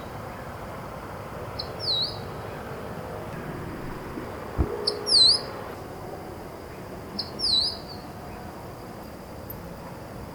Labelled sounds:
Spot-tailed Nightjar (Hydropsalis maculicaudus)